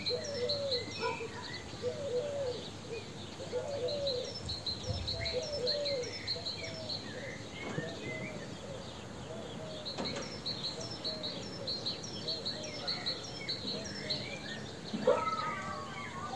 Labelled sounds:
Great Tit (Parus major)